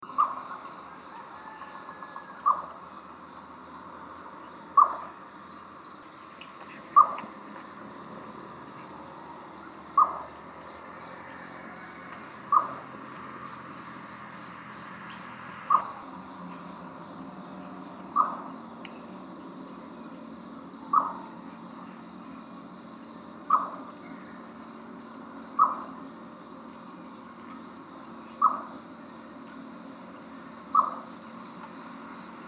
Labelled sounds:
Jerdon's Nightjar (Caprimulgus atripennis)
- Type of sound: call, song
- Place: Pale-Velsao, Goa, India
- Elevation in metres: 10
- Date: 2014-12-26 06:30